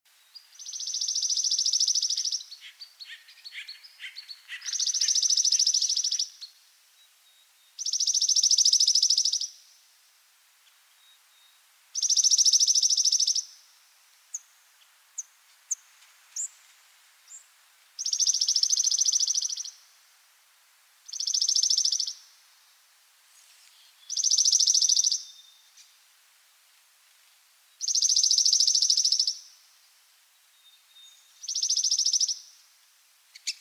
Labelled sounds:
Dark-eyed Junco (Junco hyemalis)
- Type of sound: song
- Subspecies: townsendi
- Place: La Corona Arriba, Sierra San Pedro Martir, Baja California, Mexico
- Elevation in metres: 2300
- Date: 2001-06-15 07:25